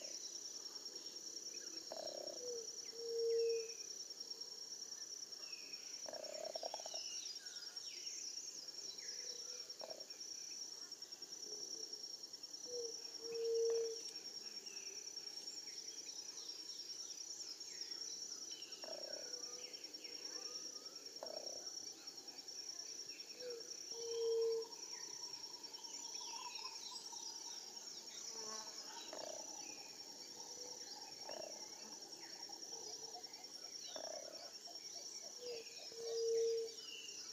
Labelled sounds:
Green Ibis (Mesembrinibis cayennensis)
- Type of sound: call